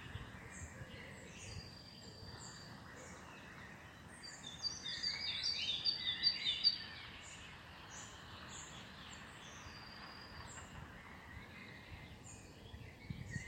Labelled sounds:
Great Tit (Parus major)
- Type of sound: song